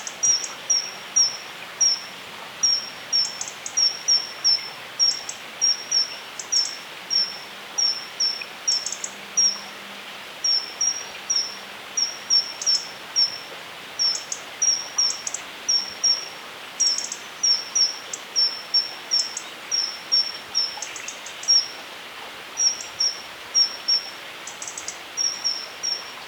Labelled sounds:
Dunnock (Prunella modularis)